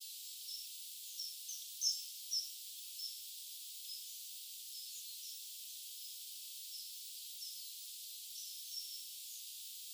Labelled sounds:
Common Kingfisher (Alcedo atthis)
- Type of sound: flight call
- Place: Siebentischwald, Augsburg, Bavarian Swabia, Bavaria, Germany
- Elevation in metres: 500
- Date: 2014-07-25 08:00
- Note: in mixed forest near a little creek - sound was trapped - ID belongs to XC188954 ,955, 956, 957,958, 959,960